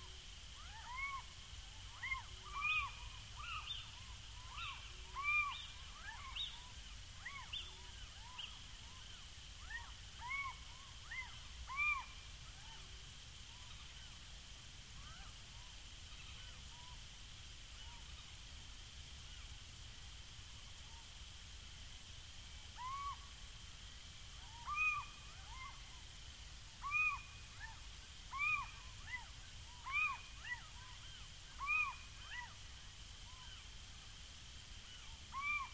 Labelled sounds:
Little Owl (Athene noctua)